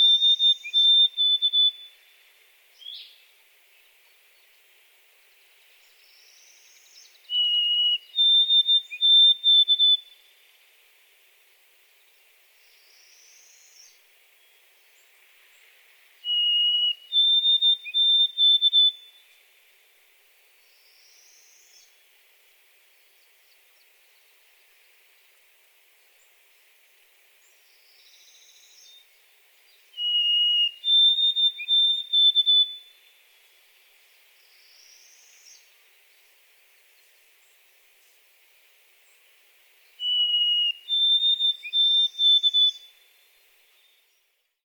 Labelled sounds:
White-throated Sparrow (Zonotrichia albicollis)
- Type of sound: song